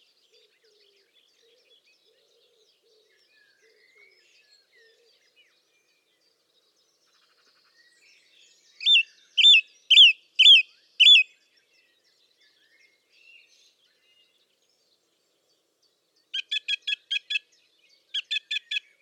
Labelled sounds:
Song Thrush (Turdus philomelos)
- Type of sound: song